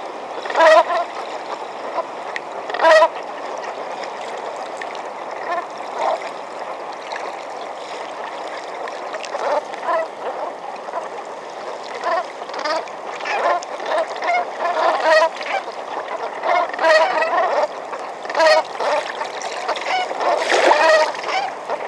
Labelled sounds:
Brant Goose (Branta bernicla)
- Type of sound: call